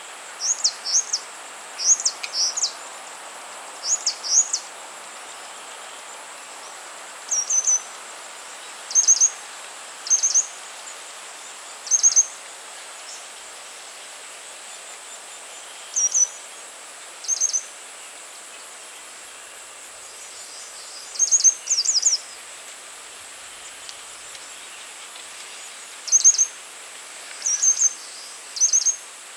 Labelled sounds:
Fire-capped Tit (Cephalopyrus flammiceps)